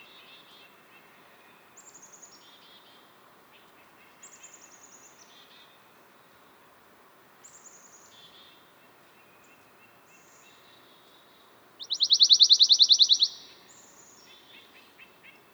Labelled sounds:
Pine Warbler (Setophaga pinus)
- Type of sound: song